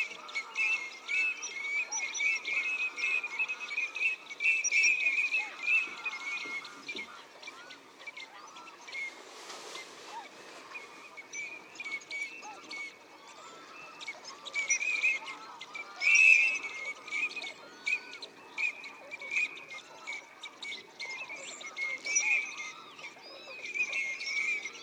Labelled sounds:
Eurasian Teal (Anas crecca)